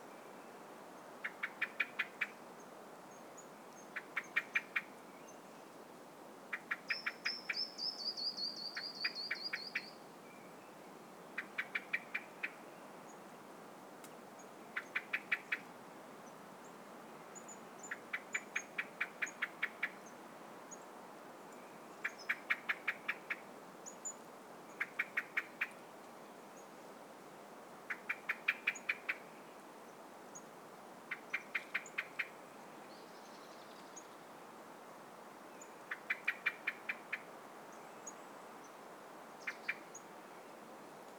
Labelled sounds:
Common Blackbird (Turdus merula)